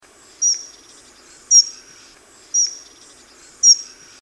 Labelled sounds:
Dunnock (Prunella modularis)
- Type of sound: alarm call
- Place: Kärret, Ågesta, Sweden
- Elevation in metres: 30
- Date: 2022-09-10 08:07